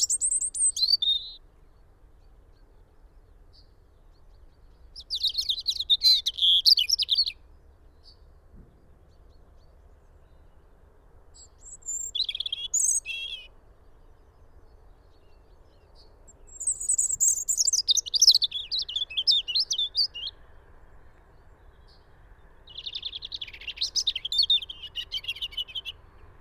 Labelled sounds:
European Robin (Erithacus rubecula)
- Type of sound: song